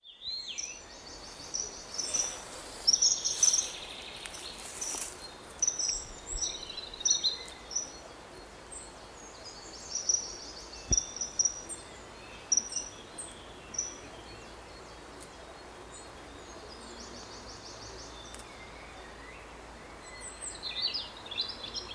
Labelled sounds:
Common Kingfisher (Alcedo atthis)
- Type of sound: call
- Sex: female, male
- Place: Gmina Długołęka (near Domaszczyn), wrocławski, Lower Silesian Voivodeship, Poland
- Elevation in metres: 130
- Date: 2014-04-06 13:00
- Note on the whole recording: Reduced noise, intervals between vocalizations not shortened; Habitat: river and woodlots